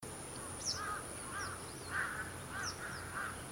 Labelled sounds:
Eastern Yellow Wagtail (Motacilla tschutschensis)
- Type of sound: flight call
- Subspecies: tschutschensis
- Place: Kin, Okinawa, Japan
- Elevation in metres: 10
- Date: 2014-09-01 08:30
- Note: flyover. Exact Location